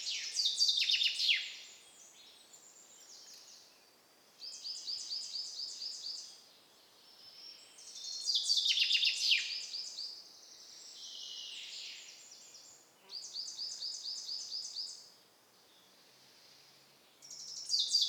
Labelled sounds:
Common Chaffinch (Fringilla coelebs)
- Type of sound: song